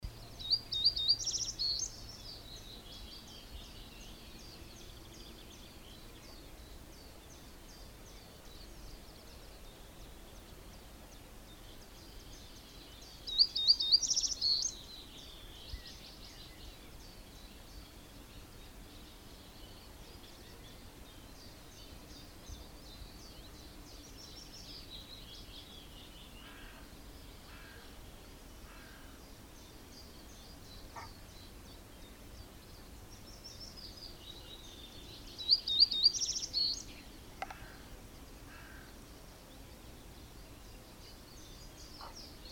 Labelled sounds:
Common Reed Bunting (Emberiza schoeniclus)
- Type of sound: song
- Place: Garmisch-Partenkirchen (near Murnau), Oberbayern, Bayern, Germany
- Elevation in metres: 600
- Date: 2017-05-23 06:00
- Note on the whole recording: I think it is a Reed Bunting, didn't see the bird. Equipment: Olympus WS-822 digital recorder with Audio-technica ATR 6550 shotgun